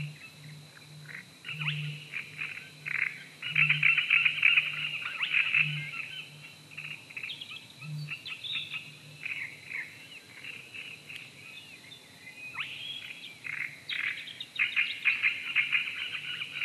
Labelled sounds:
Great Reed Warbler (Acrocephalus arundinaceus)
- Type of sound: song